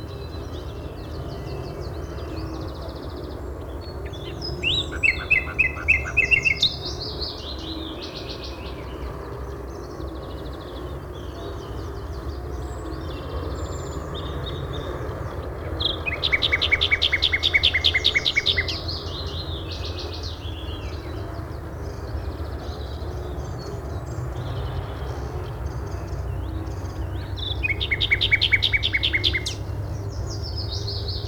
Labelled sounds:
Common Nightingale (Luscinia megarhynchos)
- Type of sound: song